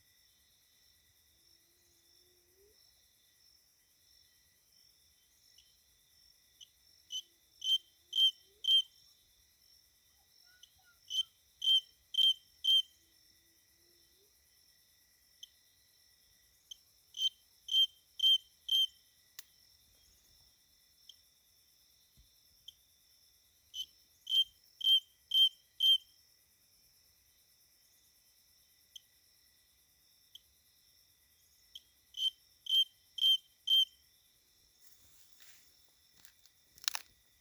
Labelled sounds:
Homoeogryllus orientalis